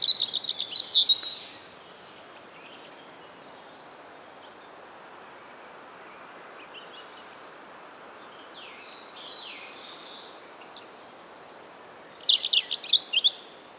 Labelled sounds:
European Robin (Erithacus rubecula)
- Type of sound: song